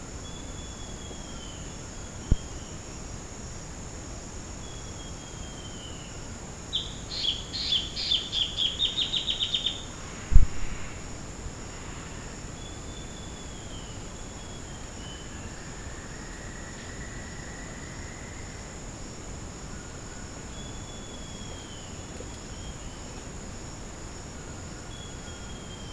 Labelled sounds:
Striated Antbird (Drymophila devillei)
- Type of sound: song